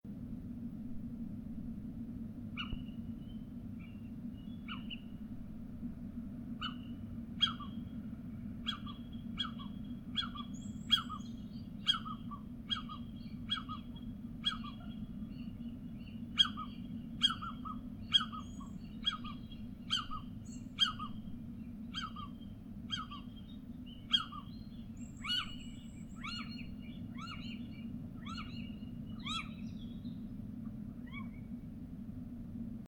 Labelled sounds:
Little Owl (Athene noctua)
- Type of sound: call
- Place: Campo de Gibraltar (near Tarifa), Cádiz, Andalucía, Spain
- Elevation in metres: 8
- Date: 2019-11-28 04:30